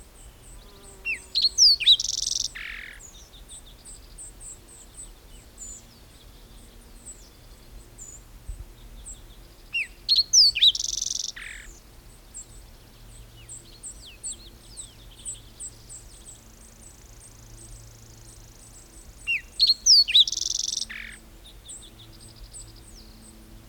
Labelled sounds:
Green-tailed Towhee (Pipilo chlorurus)
- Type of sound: song